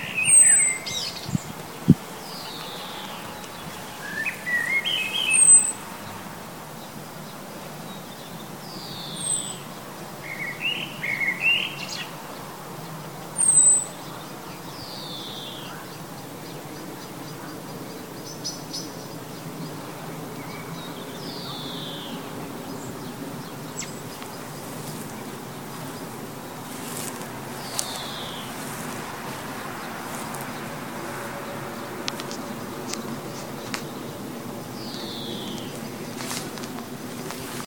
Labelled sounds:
Common Blackbird (Turdus merula)
- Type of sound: song